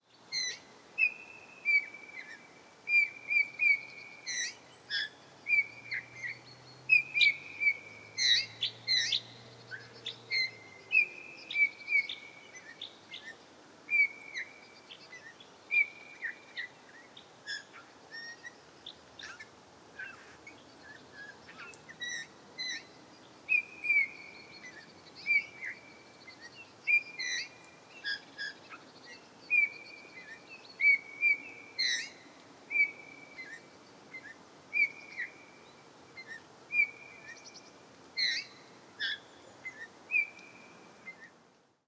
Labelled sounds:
Eurasian Bullfinch (Pyrrhula pyrrhula)
- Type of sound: call, song
- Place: Överrödå, Umeå, Västerbottens län, Sweden
- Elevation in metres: 280
- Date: 2022-01-24 10:30